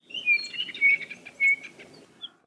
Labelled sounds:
Chinspot Batis (Batis molitor)
- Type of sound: call
- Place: Klerksdorp, Southern DC, North West, South Africa
- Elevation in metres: 1400
- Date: 2019-04-20 07:00